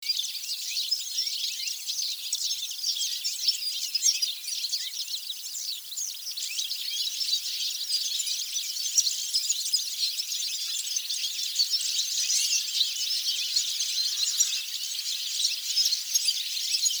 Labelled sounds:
European Goldfinch (Carduelis carduelis)
- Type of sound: call, flight call, song
- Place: Bavaria (near Schwifting), Oberbayern, Bayern, Germany
- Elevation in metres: 650
- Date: 2017-01-17 15:57
- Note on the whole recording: a big group, more than 40, C.c. in trees between farm and field, flying away, landing, sitting and singing, together with some Greenfinches. Nearby there is a field with sunflowers which has not been harvested last year, and in there a lot of birds, particulary Corvus frugileus and about 400 C.c. mostly are sitting